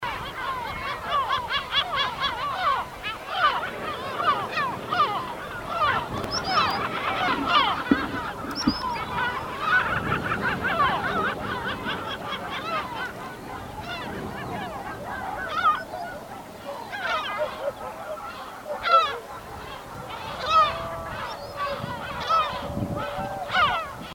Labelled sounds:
Armenian Gull (Larus armenicus)
- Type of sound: call, flight call
- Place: Georgia Southern Lakes, Georgia
- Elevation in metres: 800
- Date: 2013-07-08 17:00
- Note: Filtered because of strong wind. Small lake with small Island. Pure breeding population of Larus armenicus with some juveniles. Some of birds giving flight calls and others are sitting in island